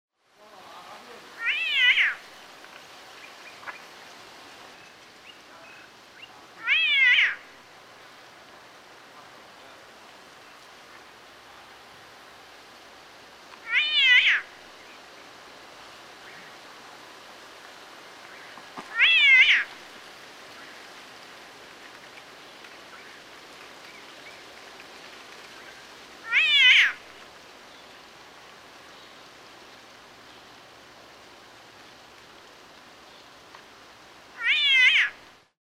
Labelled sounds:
Greater Blue-eared Starling (Lamprotornis chalybaeus)
- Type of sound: call
- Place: Kuloro, Kombo East, West Coast Region, Gambia
- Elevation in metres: 10
- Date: 2018-06-17 13:00